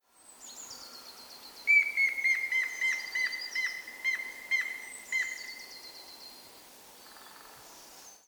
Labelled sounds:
Grey-headed Woodpecker (Picus canus)
- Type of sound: song
- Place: Wetteraukreis (near Bad Vilbel), Darmstadt, Hessen, Germany
- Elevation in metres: 180
- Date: 2021-02-13 08:00